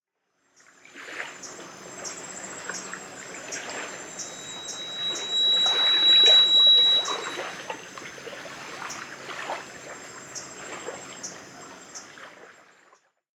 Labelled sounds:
Glossy-mantled Manucode (Manucodia ater)
- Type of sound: song
- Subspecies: ater
- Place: near Marandan Weser, Batanta, Indonesia
- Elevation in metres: 30
- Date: 2019-08-24 09:00